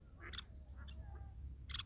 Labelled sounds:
Red-necked Phalarope (Phalaropus lobatus)
- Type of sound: call
- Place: Qeqertarsuaq, Qeqertalik, Denmark
- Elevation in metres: 0
- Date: 2022-07-13 10:30